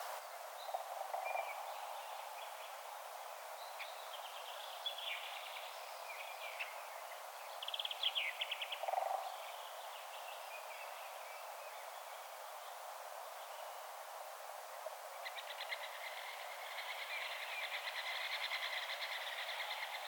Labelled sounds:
Great Spotted Woodpecker (Dendrocopos major)
- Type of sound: call
- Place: Siebentischwald, Augsburg, Bavarian Swabia, Bavaria -rewe.tassi 1, Germany
- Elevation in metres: 500
- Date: 2016-03-20 10:30
- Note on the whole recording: call & 'antagonistic calls' -- in mixed forest -- sound was trapped